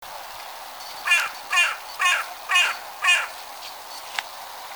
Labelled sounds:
Hooded Crow (Corvus cornix)
- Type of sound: call
- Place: Tullisaari, Helsinki, Uusimaa, Finland
- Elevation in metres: 10
- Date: 2016-04-02 16:19